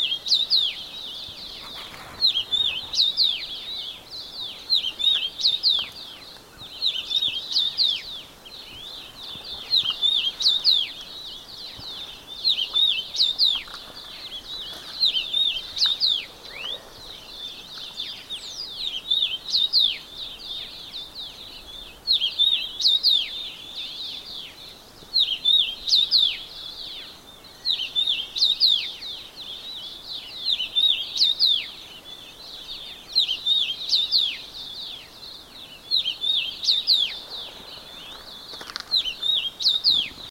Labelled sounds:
Common Rosefinch (Carpodacus erythrinus)
- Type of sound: song